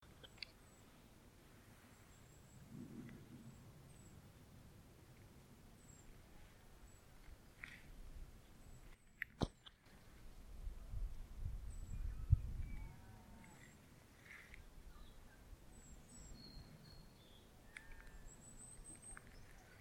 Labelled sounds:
Goldcrest (Regulus regulus)
- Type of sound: call
- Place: São João das Lampas, Sintra, Lisboa, Portugal
- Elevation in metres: 30
- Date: 2018-09-29 09:00